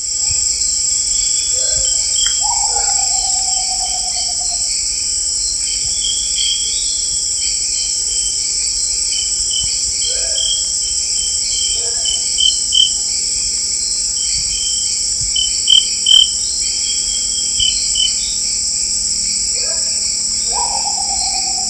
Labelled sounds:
Rufous Potoo (Nyctibius bracteatus)
- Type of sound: song
- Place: Novo Airão, Amazonas, Brazil
- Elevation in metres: 60
- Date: 2016-11-08 18:30
- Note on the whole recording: Tall terra firme forest. Recording is filtered with a light touch